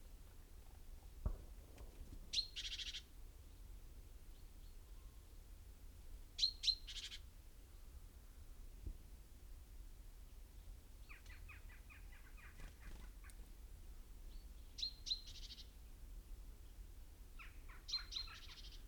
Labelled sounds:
Great Tit (Parus major)
- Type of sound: call
- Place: Ryedale District (near West Lutton), North Yorkshire, England, United Kingdom
- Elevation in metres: 100
- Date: 2009-12-19